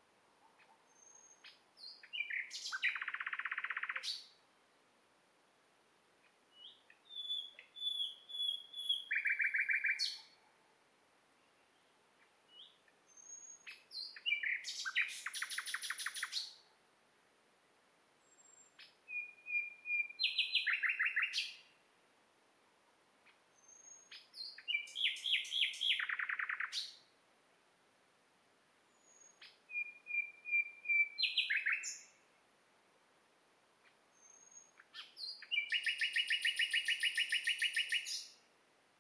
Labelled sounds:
Common Nightingale (Luscinia megarhynchos)
- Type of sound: song